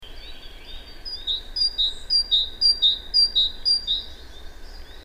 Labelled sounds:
Great Tit (Parus major)
- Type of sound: song
- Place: Jeżyce, Poznań, Wielkopolskie Voivodeship, Poland
- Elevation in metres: 90
- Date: 2013-02-28 09:00